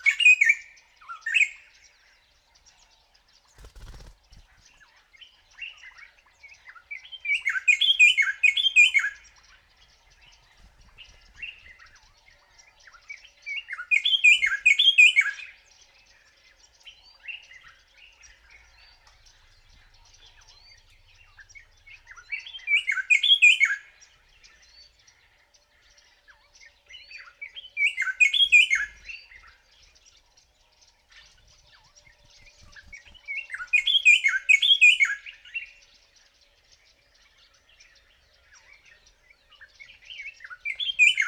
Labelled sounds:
White-browed Robin-Chat (Cossypha heuglini)
- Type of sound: song